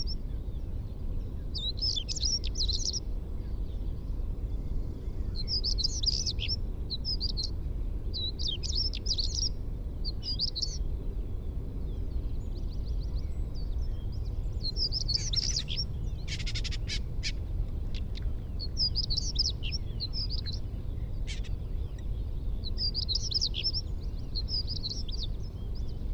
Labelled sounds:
African Stonechat (Saxicola torquatus)
- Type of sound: song